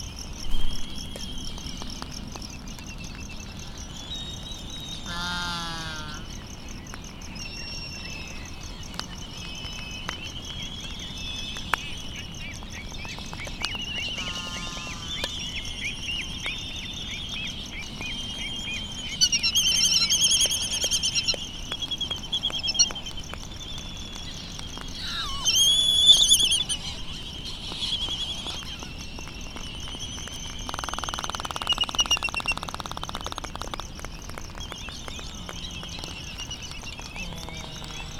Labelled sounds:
Laysan Albatross (Phoebastria immutabilis)